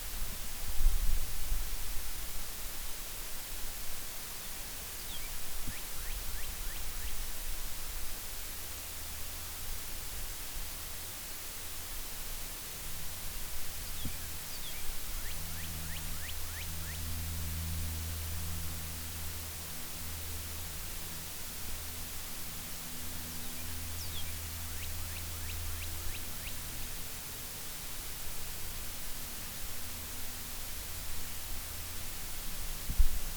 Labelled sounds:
Northern Cardinal (Cardinalis cardinalis)
- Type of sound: song